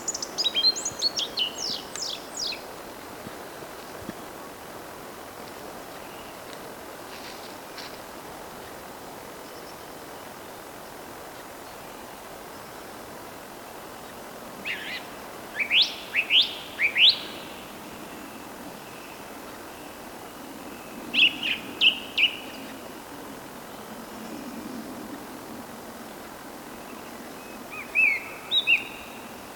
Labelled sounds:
Song Thrush (Turdus philomelos)
- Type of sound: song